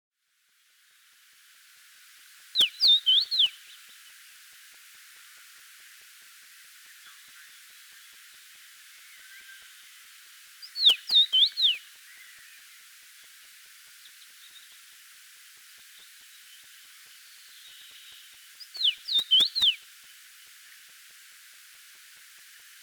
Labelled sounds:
Common Rosefinch (Carpodacus erythrinus)
- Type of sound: song
- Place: Midsland, Netherlands
- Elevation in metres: 0
- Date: 1987-06-01
- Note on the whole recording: Midsland, 1 juni. Gemeld door een collega van SBB ben ik deze vogel gaan opnemen. .... from:"Zangers op Terschelling in 1987",2004, Rombout de Wijs